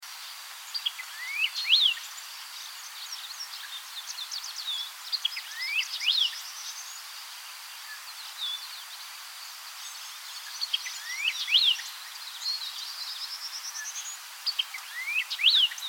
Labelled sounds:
White-eyed Vireo (Vireo griseus)
- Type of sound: song
- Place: Devils Elbow, Trigg County, Kentucky, United States
- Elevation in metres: 110
- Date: 2018-06-13 11:00
- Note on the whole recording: Three cuts, with diferent songs in the same order that were recorded, from the same bird. Editing: High-pass filter, some amplification. Recorder: Olympus WS-822